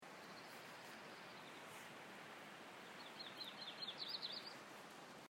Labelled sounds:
Audubon's Warbler (Setophaga auduboni)
- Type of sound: song
- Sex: male
- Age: adult
- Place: Santa Fe, Santa Fe County, New Mexico, United States
- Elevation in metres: 2700
- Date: 2019-07-01 15:15